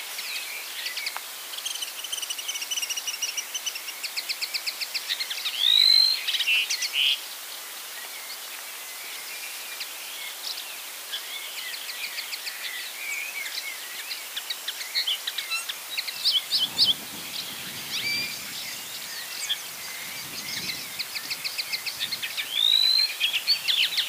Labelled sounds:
Common Linnet (Linaria cannabina)
- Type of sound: song
- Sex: male
- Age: adult
- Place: Tierra de Barros (near Hornachos), Badajoz, Extremadura, Spain
- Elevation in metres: 600
- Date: 2020-05-16 21:30